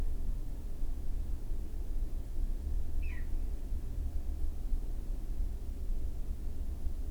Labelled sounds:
Green Heron (Butorides virescens)
- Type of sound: nocturnal flight call
- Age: adult
- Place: Municipality Of Leamington (near Wheatley), Essex County, Ontario, Canada
- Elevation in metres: 180
- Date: 2023-05-13 00:42